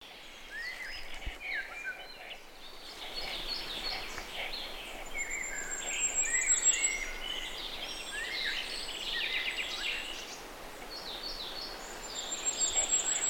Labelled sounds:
Common Firecrest (Regulus ignicapilla)
- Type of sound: song
- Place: Gmina Białowieża, Hajnówka County, Podlaskie Voivodeship, Poland
- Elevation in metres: 170
- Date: 2019-05-10 09:30
- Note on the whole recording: From 0:40 male singing very long song, probably due to reaction on second individual